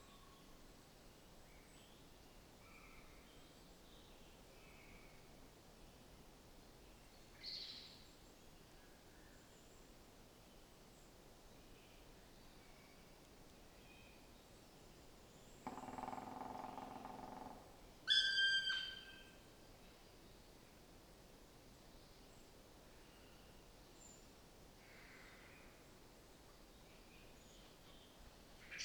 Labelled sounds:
Black Woodpecker (Dryocopus martius)